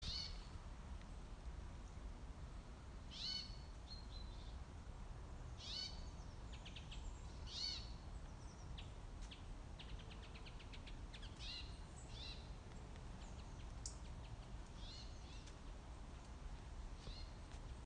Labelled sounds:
Brambling (Fringilla montifringilla)
- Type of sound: call
- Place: Hjälstaviken, Uppsala län, Sweden
- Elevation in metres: 20
- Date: 2020-10-02 07:40